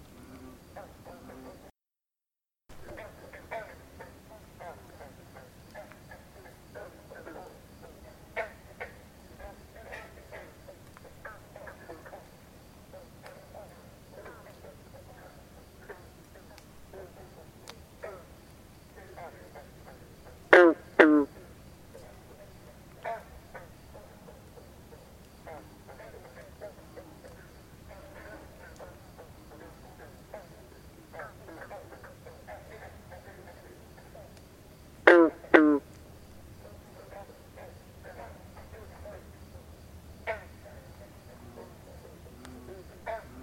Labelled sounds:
Bronze Frog (Aquarana clamitans)
- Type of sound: advertisement call